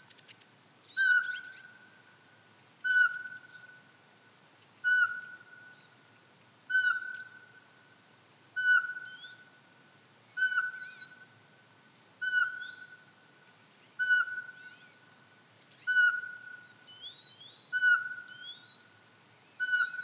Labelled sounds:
Eurasian Pygmy Owl (Glaucidium passerinum)
- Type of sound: song